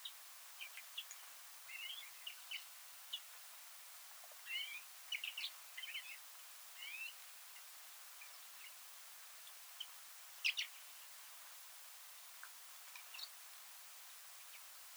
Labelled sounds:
Common Redpoll (Acanthis flammea)
- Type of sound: call